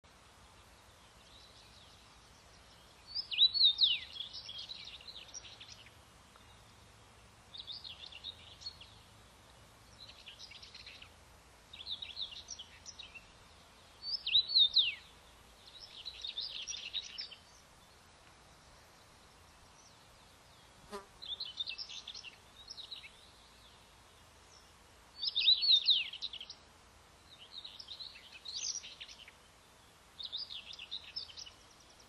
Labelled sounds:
Common Rosefinch (Carpodacus erythrinus)
- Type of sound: song
- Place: Cerkniško jezero, Cerknica, Slovenia
- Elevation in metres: 550
- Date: 2017-05-27 09:30
- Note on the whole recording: Age: 2y